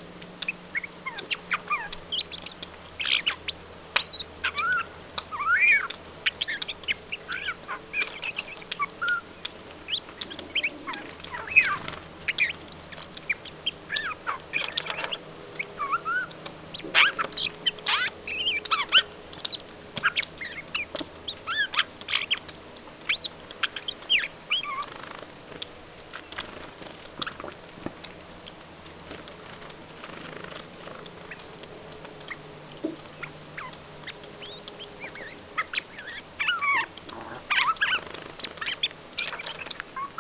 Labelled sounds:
Siberian Jay (Perisoreus infaustus)
- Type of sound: subsong